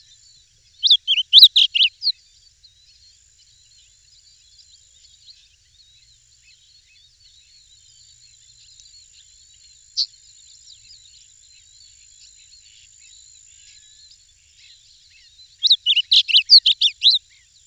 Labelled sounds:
Blue Grosbeak (Passerina caerulea)
- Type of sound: call, song
- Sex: male
- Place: Tláhuac (near Valle de Chalco Solidaridad), Valle de Chalco, Estado de México, Mexico
- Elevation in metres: 2200
- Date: 2018-05-24 09:00
- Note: wildtronics mono amplified DR05 tascam second year bird